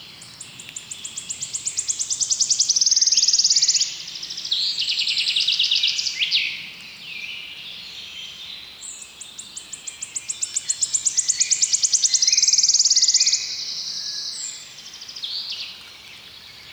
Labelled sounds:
Wood Warbler (Phylloscopus sibilatrix)
- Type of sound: song